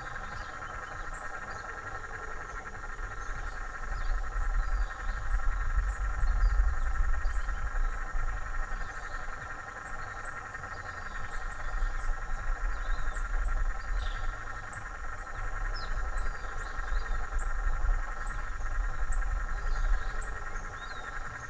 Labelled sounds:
Greater Ani (Crotophaga major)
- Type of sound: song